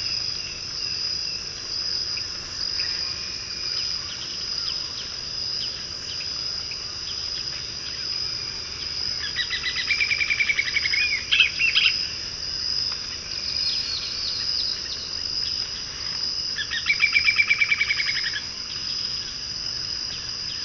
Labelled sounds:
Dusky Antbird (Cercomacroides tyrannina)
- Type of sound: duet